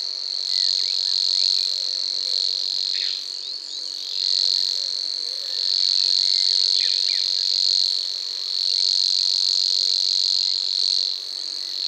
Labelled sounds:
Savi's Warbler (Locustella luscinioides)